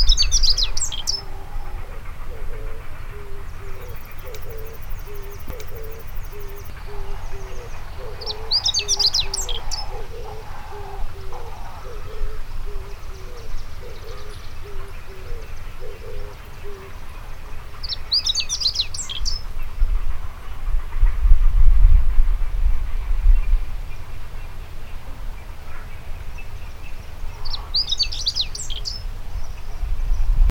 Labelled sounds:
Chestnut-eared Bunting (Emberiza fucata)
- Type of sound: song